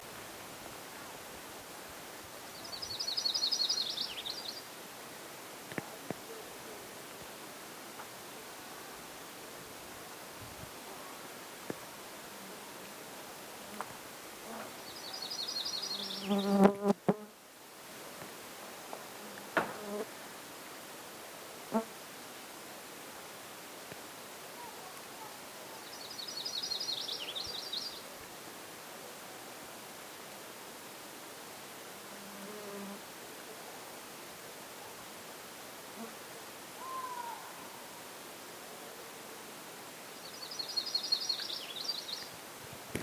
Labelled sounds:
Myrtle Warbler (Setophaga coronata)
- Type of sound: song
- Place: Algonquin Highlands, Haliburton County, Ontario, Canada
- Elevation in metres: 380
- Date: 2015-06-27 10:00
- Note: Uploaded wrong song...unfortunately this is now a duplicate